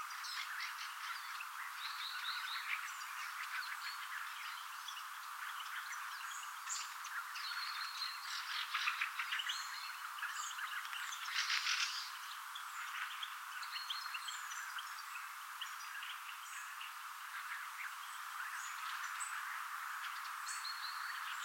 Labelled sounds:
Fieldfare (Turdus pilaris)